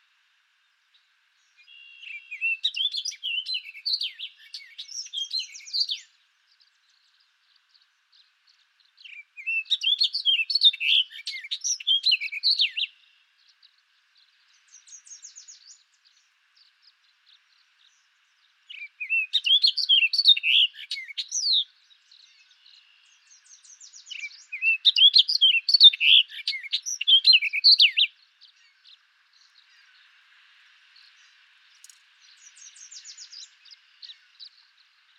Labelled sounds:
Baltimore Oriole (Icterus galbula)
- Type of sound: dawn song